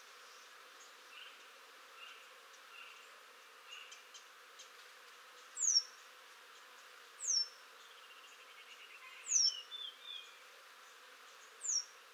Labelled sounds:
Fan-tailed Warbler (Basileuterus lachrymosus)
- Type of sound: call, song
- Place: Arroyo La Aduana, Álamos, Sonora, Mexico
- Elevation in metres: 600
- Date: 2016-03-25 09:03
- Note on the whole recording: soft, slurred song (subsong?) of wintering bird (not breeding location); 1st of two recordings